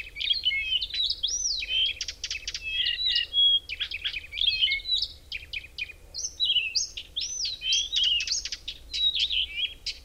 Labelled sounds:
Blyth's Reed Warbler (Acrocephalus dumetorum)